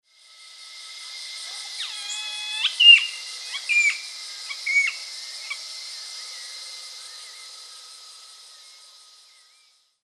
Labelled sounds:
White-throated Woodcreeper (Xiphocolaptes albicollis)
- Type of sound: song
- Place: PP Cruce Caballero, Misiones, Argentina
- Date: 1989-12-14